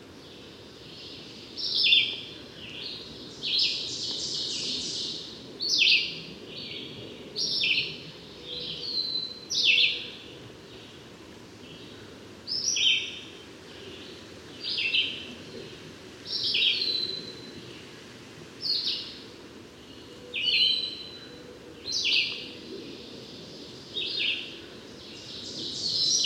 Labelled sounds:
Red-eyed Vireo (Vireo olivaceus)
- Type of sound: call